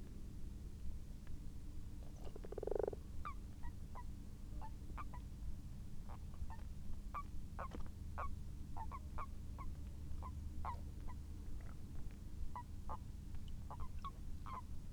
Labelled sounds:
Common Toad (Bufo bufo)
- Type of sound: advertisement call